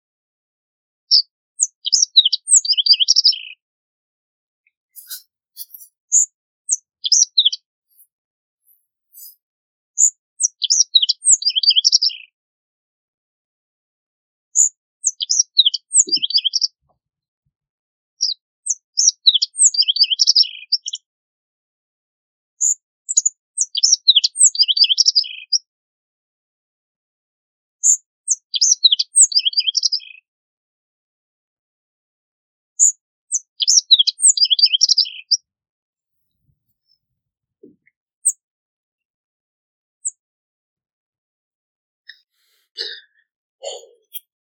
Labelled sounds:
Rock Bunting (Emberiza cia)
- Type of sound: song